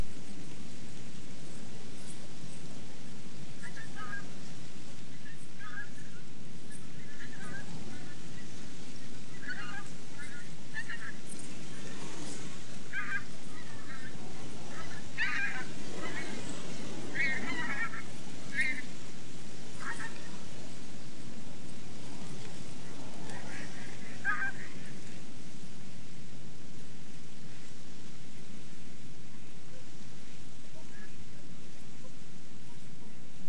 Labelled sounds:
Pink-footed Goose (Anser brachyrhynchus)
- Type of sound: call
- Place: Tacumshane, Wexford, County Wexford, Ireland
- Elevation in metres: 0
- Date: 2022-10-13 22:36